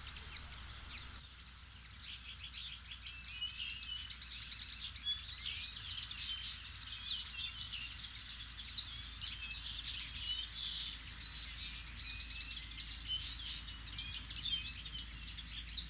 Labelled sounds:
Common Linnet (Linaria cannabina)